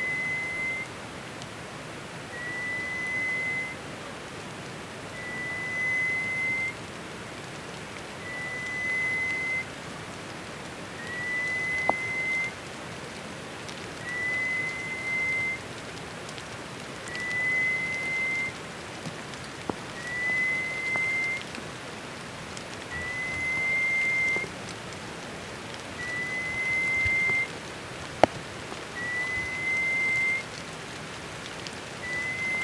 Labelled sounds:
Bicolored Antpitta (Grallaria rufocinerea)
- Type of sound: song